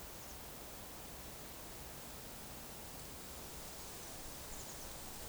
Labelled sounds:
Eurasian Blue Tit (Cyanistes caeruleus)
- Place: Arrondissement de Saint-Claude (near Les Rousses), Jura, Bourgogne-Franche-Comté, France
- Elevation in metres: 1200
- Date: 2022-10-05 08:00
- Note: Once again, a sound from my audiomoth. Seems to be a flight call, but I don't know the species